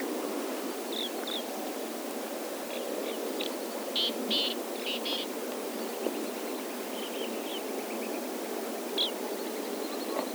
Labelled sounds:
Black Francolin (Francolinus francolinus)
- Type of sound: song